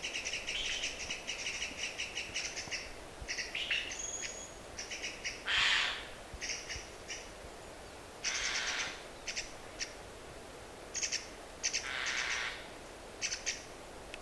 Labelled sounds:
Rufous Sibia (Heterophasia capistrata)
- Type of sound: call